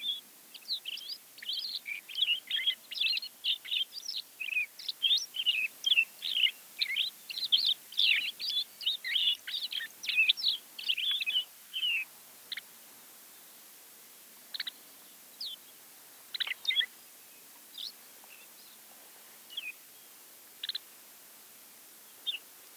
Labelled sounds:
Lapland Longspur (Calcarius lapponicus)
- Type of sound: song